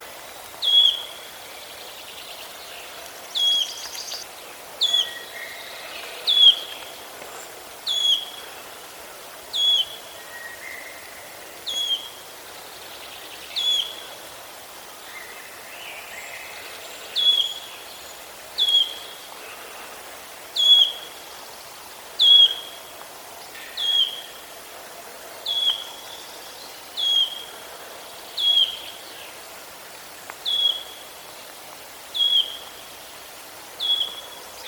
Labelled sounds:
Wood Warbler (Phylloscopus sibilatrix)
- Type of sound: call
- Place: Kuligow, Mazowieckie region, Poland
- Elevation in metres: 60
- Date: 2010-05-01
- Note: dueh-calls